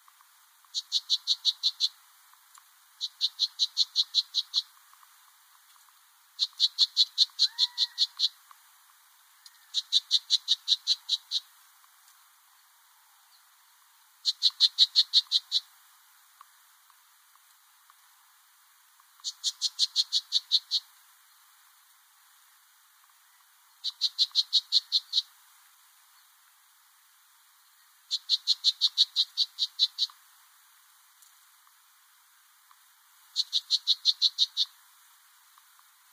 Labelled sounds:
Black-tailed Gnatcatcher (Polioptila melanura)
- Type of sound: song
- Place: Blythe, Riverside County, California, United States
- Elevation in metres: 90
- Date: 2020-03-31 07:30